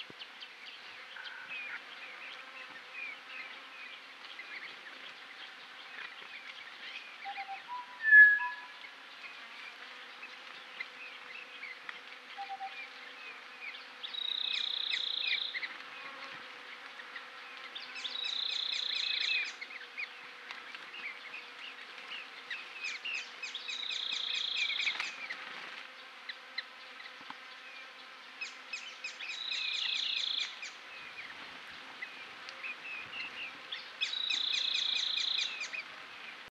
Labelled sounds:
Kikuyu White-eye (Zosterops kikuyuensis)
- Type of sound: call